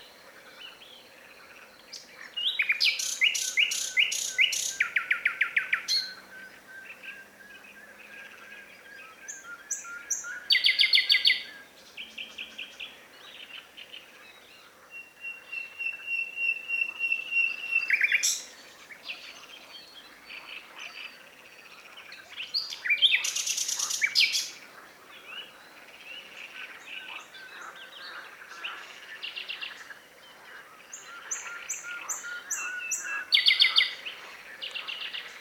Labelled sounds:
Common Nightingale (Luscinia megarhynchos)
- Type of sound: song